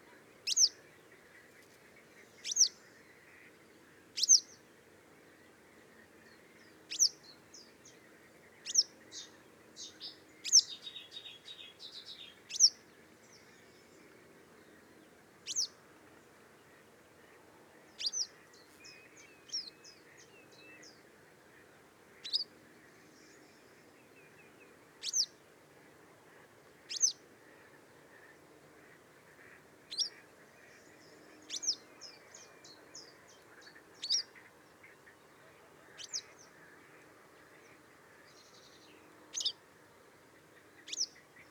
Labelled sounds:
Western Yellow Wagtail (Motacilla flava)
- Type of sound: call